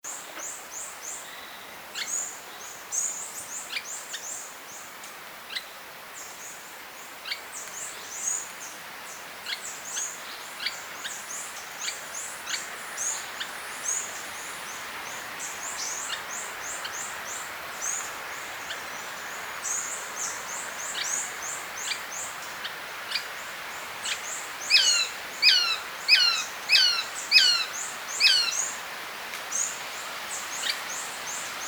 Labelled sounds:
Ochre-bellied Flycatcher (Mionectes oleagineus)
- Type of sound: call
- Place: Reserva Ecológica de Guapi Açu (REGUA), RJ, Brazil
- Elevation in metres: 30
- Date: 2017-11-04 09:00